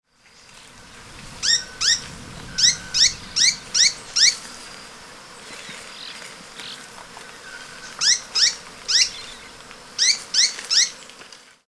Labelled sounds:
Kaempfer's Tody-Tyrant (Hemitriccus kaempferi)
- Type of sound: canto
- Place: Próximo à comunidade de Riozinho, Guaratuba-PR, Paraná, Brazil
- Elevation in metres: 30
- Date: 2017-08-03 10:05
- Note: habitat:Restinga; recorder:Sony PCM-M10; microphone:Sennheiser ME-066; volume setting:6.; weather:Ensolarado